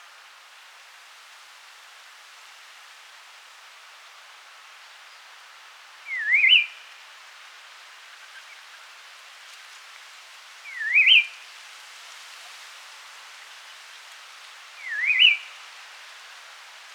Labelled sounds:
Chestnut-crowned Laughingthrush (Trochalopteron erythrocephalum)
- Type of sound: song